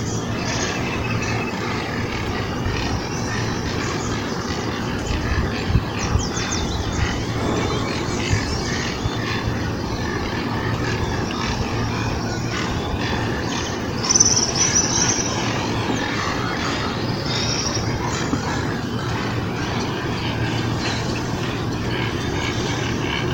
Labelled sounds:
Neotropic Cormorant (Nannopterum brasilianum)
- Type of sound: song